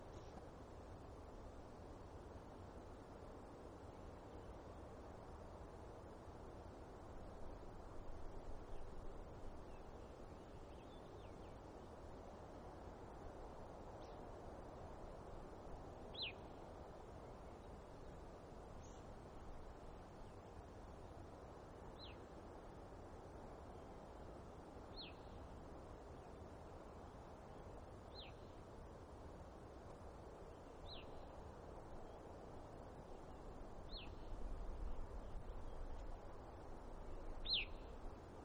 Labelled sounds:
Grey-cheeked Thrush (Catharus minimus)
- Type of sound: call, song
- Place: Narvak Lake North, Alaska, United States
- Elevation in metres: 186
- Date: 2014-06-20